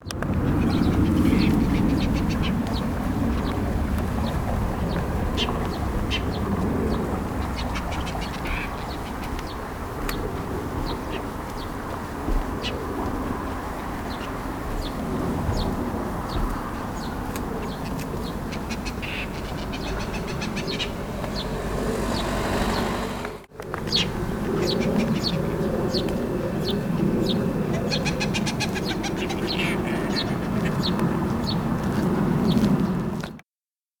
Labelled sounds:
Oriental Dollarbird (Eurystomus orientalis)
- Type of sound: call
- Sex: female, male
- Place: Daejeon, Daejeon, South Korea
- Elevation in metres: 60
- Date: 2018-05-09 08:00